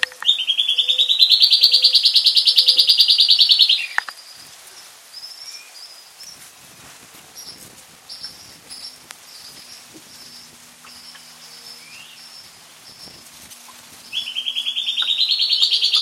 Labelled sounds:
Silvered Antbird (Sclateria naevia)
- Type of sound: song
- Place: Mahaica River, Guyana
- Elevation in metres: 0
- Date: 2019-09-30 07:30